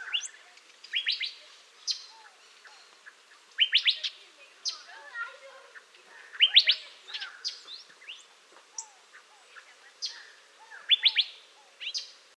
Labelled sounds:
Curve-billed Thrasher (Toxostoma curvirostre)
- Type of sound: call